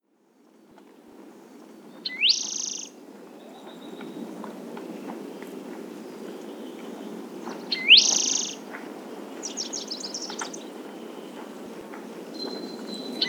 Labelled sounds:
Spotted Towhee (Pipilo maculatus)
- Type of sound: song
- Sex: male
- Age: adult
- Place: Coon Creek Trail, Montana de Oro State Park, California, United States
- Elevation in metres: 50
- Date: 2022-05-22 9:03
- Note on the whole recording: The first 5 songs and the 7th are the same, with the long up-slurred whistle at the start, but the 6th, 8th and the rest have the typical loud brief introductory note followed by the trill. (Sennheiser ME62 omni mic, 24 inch Roché parabola, Marantz PMD 661)